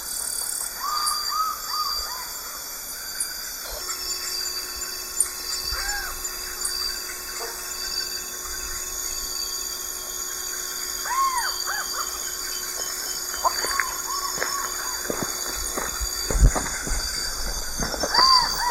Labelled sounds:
Moluccan Owlet-nightjar (Aegotheles crinifrons)